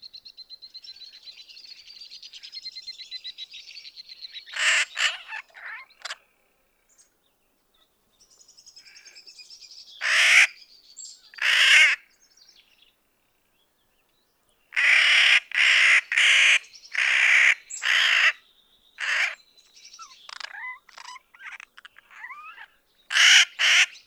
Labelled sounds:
Clark's Nutcracker (Nucifraga columbiana)
- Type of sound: whisper song and calls